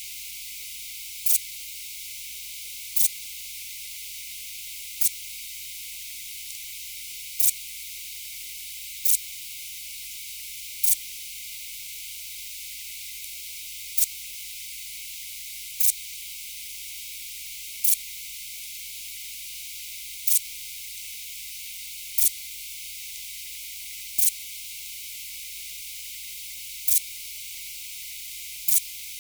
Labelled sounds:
Maquis Bush-cricket (Rhacocleis silvestrii)
- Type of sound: calling song